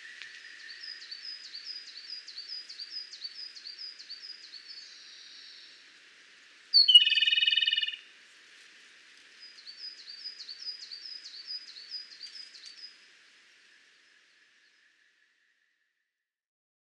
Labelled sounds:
Japanese Robin (Larvivora akahige)
- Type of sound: song